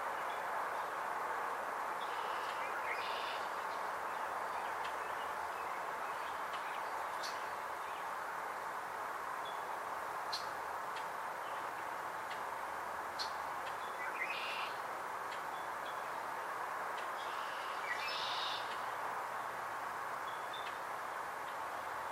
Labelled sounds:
Red-winged Blackbird (Agelaius phoeniceus)